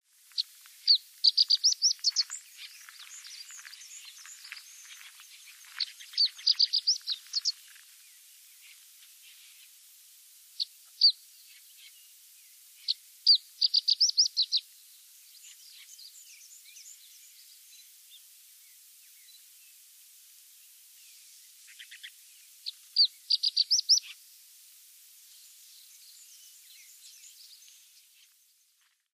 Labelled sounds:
Tibetan Bunting (Emberiza koslowi)
- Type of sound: song
- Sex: male
- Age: adult
- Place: Kanda Shan Pass, Qinghai, China
- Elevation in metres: 4300
- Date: 2013-06-19 07:30